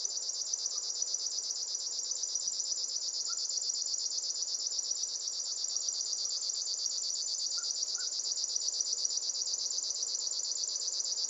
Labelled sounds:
River Warbler (Locustella fluviatilis)
- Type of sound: song